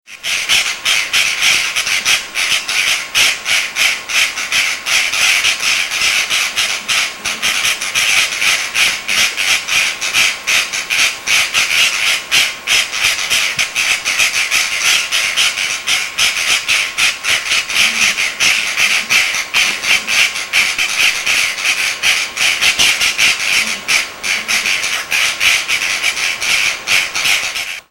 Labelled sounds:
Purplish Jay (Cyanocorax cyanomelas)
- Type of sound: alarm call
- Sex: female, male
- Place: Abobral river, Mato Grosso do Sul State, Brazil
- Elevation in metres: 90
- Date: 1991-07-12 14:00
- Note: birds of small flock attack a couple of Bubo virginianus (Great horn owl) that stay perched on a high three